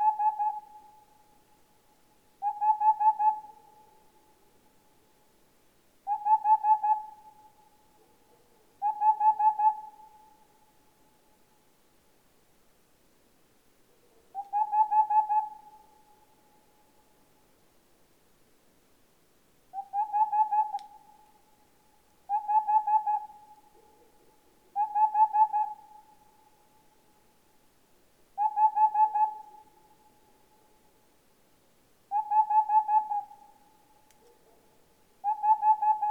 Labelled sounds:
Boreal Owl (Aegolius funereus)
- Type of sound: song